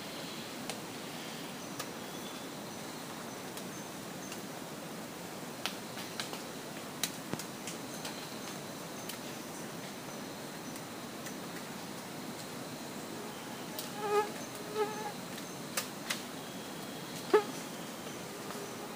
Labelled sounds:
Black Tinamou (Tinamus osgoodi)
- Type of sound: song